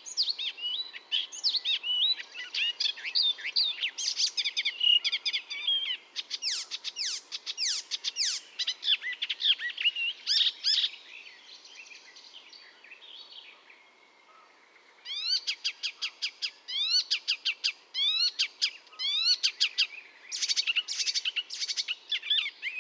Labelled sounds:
Icterine Warbler (Hippolais icterina)